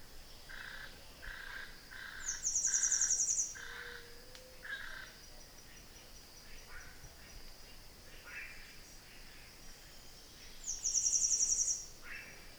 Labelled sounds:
Temminck's Seedeater (Sporophila falcirostris)
- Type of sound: song